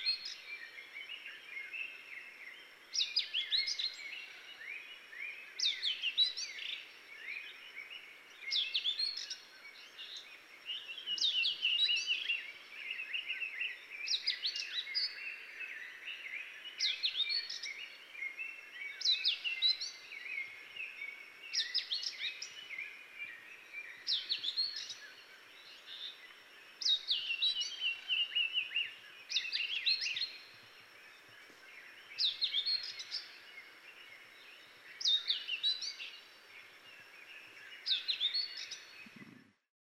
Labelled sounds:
Ashy Flycatcher (Muscicapa caerulescens)
- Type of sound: song